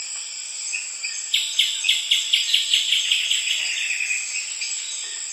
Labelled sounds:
Chestnut-rumped Woodcreeper (Xiphorhynchus pardalotus)
- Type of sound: song
- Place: 'piste Armontabo', piste de Saut Maripa, Saint-Georges, French Guiana
- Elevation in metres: 90
- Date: 2019-01-26 17:00